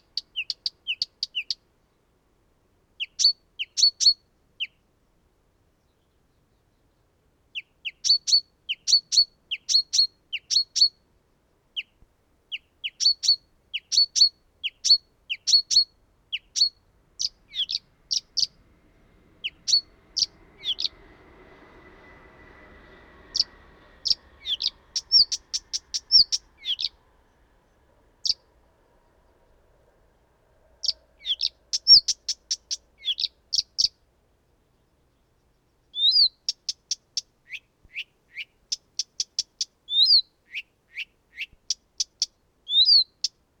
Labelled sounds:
Blyth's Reed Warbler (Acrocephalus dumetorum)
- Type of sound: song